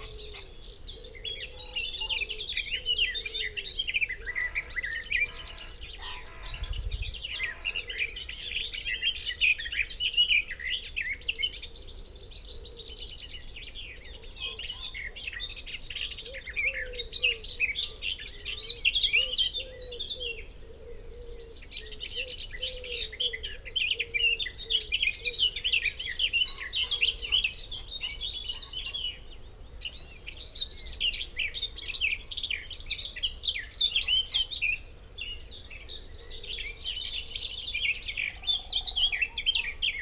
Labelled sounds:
Garden Warbler (Sylvia borin)
- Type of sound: song